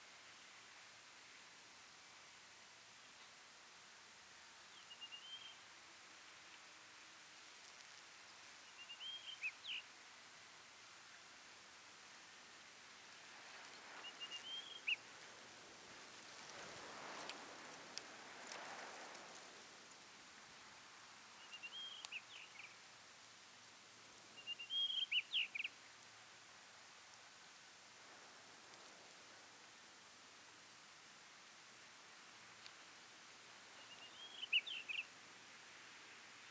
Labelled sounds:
Blue Rock Thrush (Monticola solitarius)